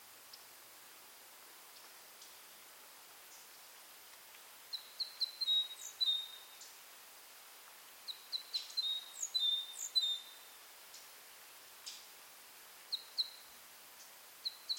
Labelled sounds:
Red Crossbill (Loxia curvirostra)